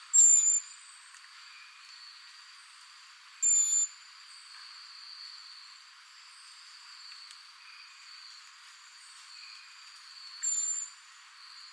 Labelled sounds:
Sulawesi Dwarf Kingfisher (Ceyx fallax)
- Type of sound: call
- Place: Sulawesi: Tangkoko hills, Indonesia
- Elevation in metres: 90
- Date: 2017-07-30 14:00